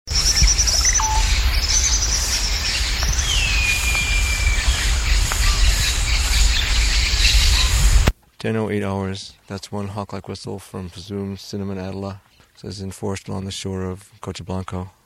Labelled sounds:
Slate-colored Hawk (Buteogallus schistaceus)
- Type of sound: call
- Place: Cocha Blanco, Manu Wildlife Centre, Peru
- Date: 2000-06-17 10:08
- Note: hawk-like whistle